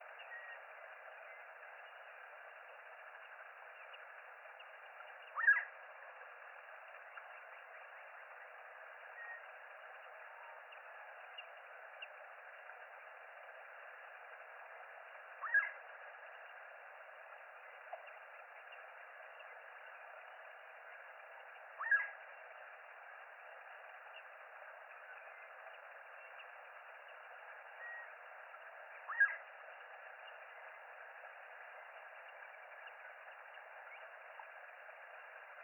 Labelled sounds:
Elegant Quail (Callipepla douglasii)
- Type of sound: song
- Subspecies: douglasii
- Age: adult
- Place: Privanzas Los Mochis Ahome, Sinaloa, Mexico
- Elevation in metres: 10
- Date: 2020-06-28 06:30